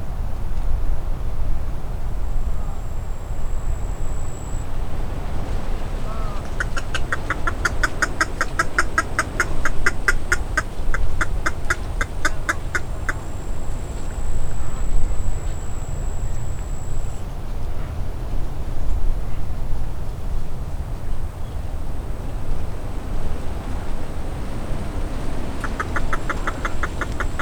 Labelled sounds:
Green Heron (Butorides virescens)
- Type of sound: call